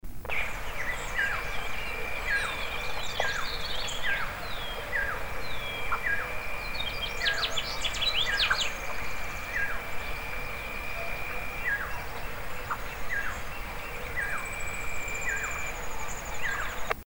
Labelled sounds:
Rosy Thrush-tanager (Rhodinocichla rosea)
- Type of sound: song
- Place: Veredas Cayapal/Buenavista/Anatoli (Puerto Lleras-Cachipay), La Mesa, Cundinamarca, Colombia
- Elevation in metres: 1650
- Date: 2000-05-31